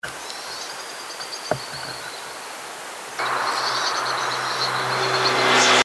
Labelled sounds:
White-throated Swift (Aeronautes saxatalis)
- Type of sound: call
- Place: Canon City, Colorado, United States
- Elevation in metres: 1500
- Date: 2010-04-22